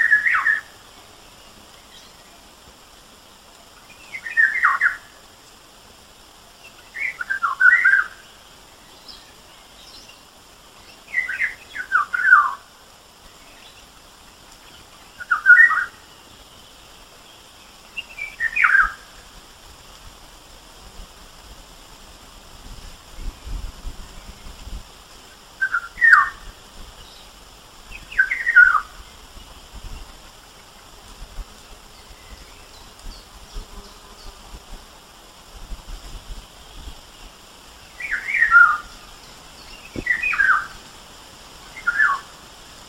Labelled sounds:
Eurasian Golden Oriole (Oriolus oriolus)
- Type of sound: song